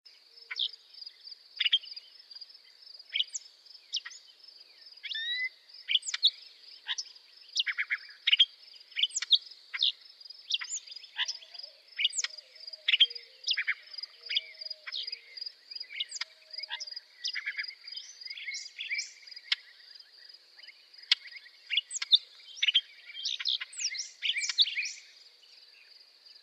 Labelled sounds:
Hooded Oriole (Icterus cucullatus)
- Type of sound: dawn song
- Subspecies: nelsoni
- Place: Portal, Arizona, United States
- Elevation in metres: 1400
- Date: 2013-07-07 04:57
- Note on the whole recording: ID presumed, age unknown, but I am guessing a 1-yr-old male; much vocal appropriation, including Gambel's Quail, Cactus Wren, Phainopepla; song given out in mesquites 20 minutes before sunrise